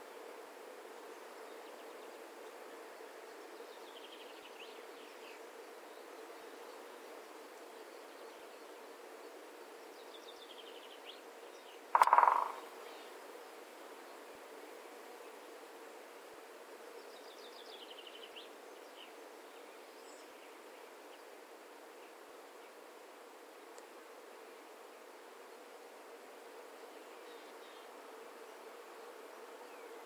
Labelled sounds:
Great Spotted Woodpecker (Dendrocopos major)